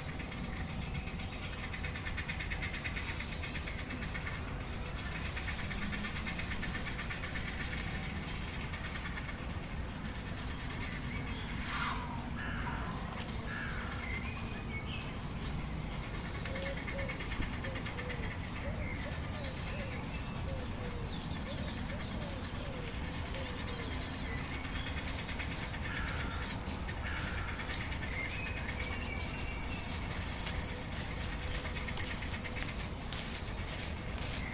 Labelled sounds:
Grey Heron (Ardea cinerea)